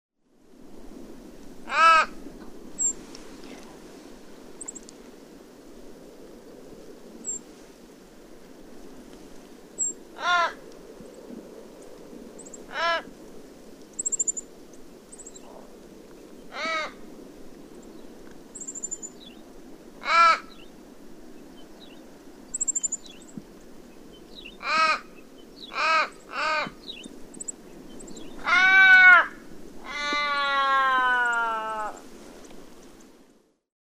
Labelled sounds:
Australian Raven (Corvus coronoides)
- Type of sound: call
- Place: Birdsville track, South Australia, Australia
- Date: 2023-10-27 07:00